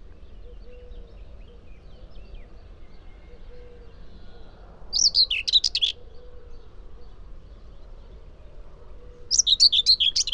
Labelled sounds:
Common Whitethroat (Curruca communis)
- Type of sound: song